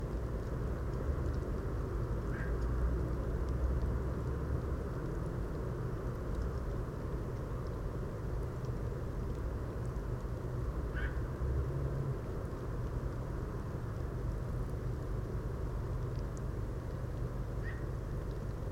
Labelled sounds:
Black-crowned Night Heron (Nycticorax nycticorax)
- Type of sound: nocturnal flight call
- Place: Saint-Junien, Haute-Vienne, Nouvelle-Aquitaine, France
- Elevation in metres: 220
- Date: 2022-03-16 20:47